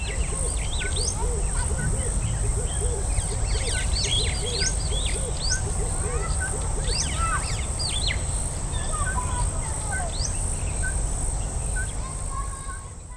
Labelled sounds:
Rüppell's Starling (Lamprotornis purpuroptera)
- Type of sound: call
- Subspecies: purpuroptera
- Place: Botanical Gardens Entebbe, Wakisso District, Uganda
- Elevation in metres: 1100
- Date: 2013-06-07 17:15